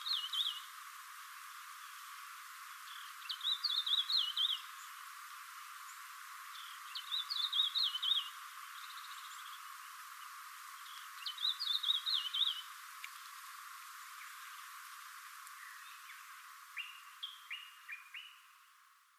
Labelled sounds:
Northern Crombec (Sylvietta brachyura)
- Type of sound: song